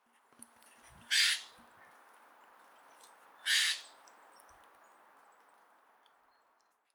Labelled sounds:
Eurasian Jay (Garrulus glandarius)
- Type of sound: call
- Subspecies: glandarius
- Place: Oudergem/Roue-Cloitre, Brussel, Belgium
- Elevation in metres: 80
- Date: 2021-11-28 15:45